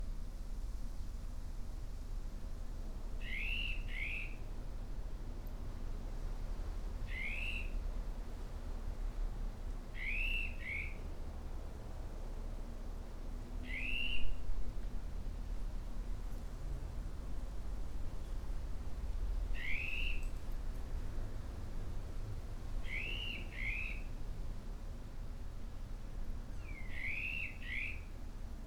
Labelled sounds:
Iberian Magpie (Cyanopica cooki)
- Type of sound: call
- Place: Almansil (near Faro), Loulé, Faro, Portugal
- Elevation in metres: 10
- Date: 2022-09-30 17:14